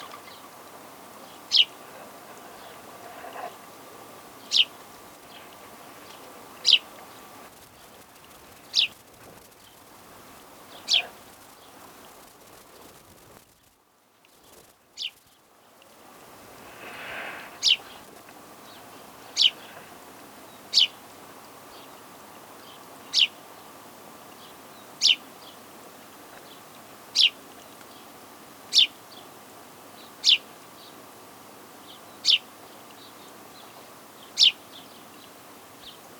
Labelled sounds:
House Sparrow (Passer domesticus)
- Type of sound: call
- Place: Har Hanegev Hadromi, Be'er Sheva, South District, Israel
- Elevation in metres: 190
- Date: 2016-04-14 09:14